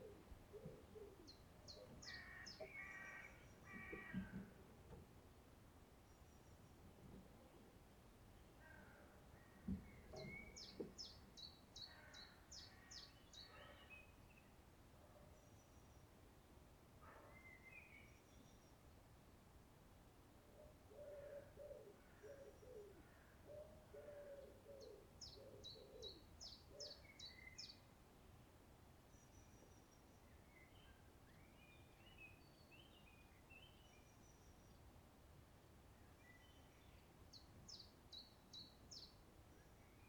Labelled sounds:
Common Chiffchaff (Phylloscopus collybita)